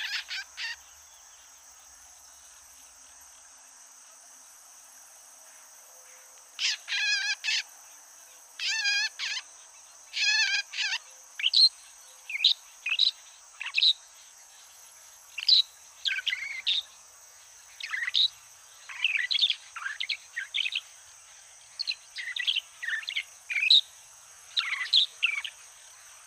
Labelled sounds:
Loggerhead Shrike (Lanius ludovicianus)
- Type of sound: song